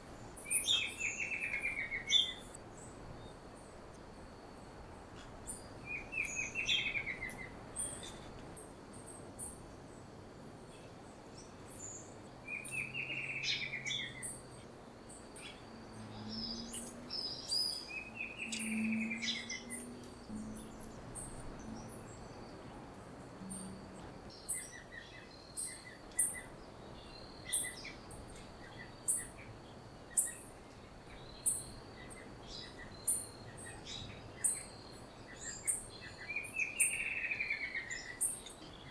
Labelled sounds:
Rufous-margined Antwren (Herpsilochmus rufimarginatus)
- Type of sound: call, song
- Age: adult
- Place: São Sebastião, Praia da Juréia São Paulo-SP Brasil, Brazil
- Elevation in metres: 10
- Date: 2022-09-27 6:16
- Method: in the hand